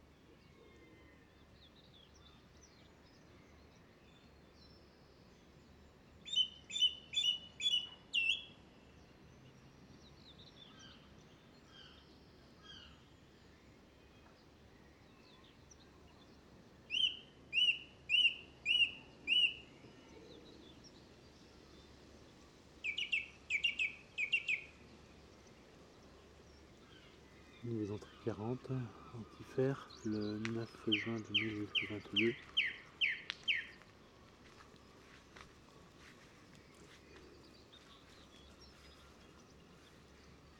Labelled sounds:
Song Thrush (Turdus philomelos)
- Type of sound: song